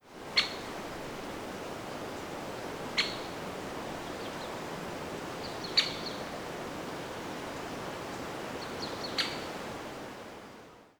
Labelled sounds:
Great Spotted Woodpecker (Dendrocopos major)
- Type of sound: call
- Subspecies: numidus
- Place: Centre de Camping, Ain Soltane, Ghardimaou, Gouvernorat de Jendouba, Tunisia
- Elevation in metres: 750
- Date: 2016-02-23 11:55